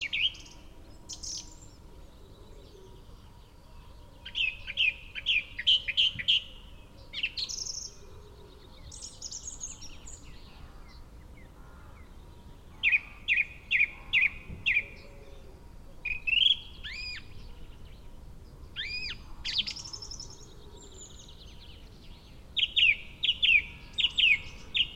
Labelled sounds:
Song Thrush (Turdus philomelos)
- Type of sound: song
- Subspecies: clarkei
- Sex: male
- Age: adult
- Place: Ryedale District, (near Helperthorpe), North Yorkshire, England, United Kingdom
- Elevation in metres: 70
- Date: 2020-03-22 06:24
- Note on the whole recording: Song thrush song ... pre-amped mics in a SASS on tripod to LS 14 ... not filtered ... background noise